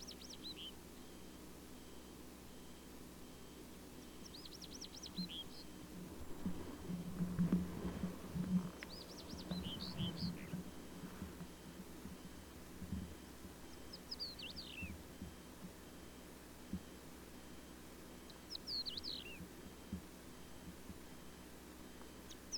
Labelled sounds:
Hume's Short-toed Lark (Calandrella acutirostris)
- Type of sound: song